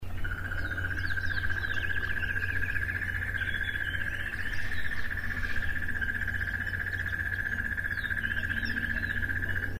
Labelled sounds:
Crested Barbet (Trachyphonus vaillantii)
- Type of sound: call
- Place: South Africa Hoedspruit, South Africa
- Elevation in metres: 512
- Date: 2009-11-20 08:00